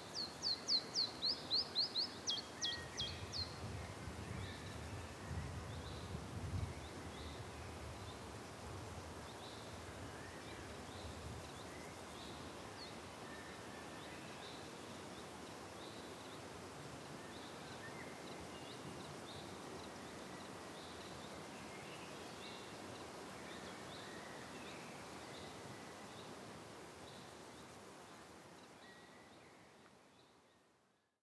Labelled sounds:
Common Chiffchaff (Phylloscopus collybita)